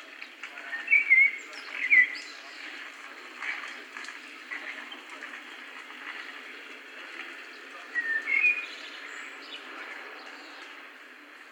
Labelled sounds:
Common Blackbird (Turdus merula)
- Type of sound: song